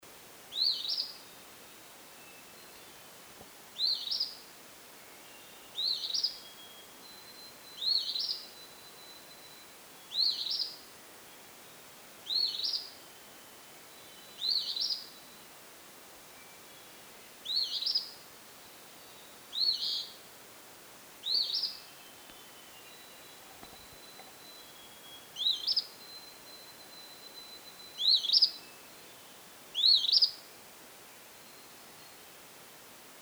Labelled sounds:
Eastern Phoebe (Sayornis phoebe)
- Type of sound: song
- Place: Tahquamenon Cabins, Chippewa County, Michigan, United States
- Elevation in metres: 220
- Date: 2016-04-30 06:00
- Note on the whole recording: The Fee-Bee at 00:36.0 s Editing: None. Equipment: Olympus WS-822 digital recorder with Audio-technica ATR 6550 shotgun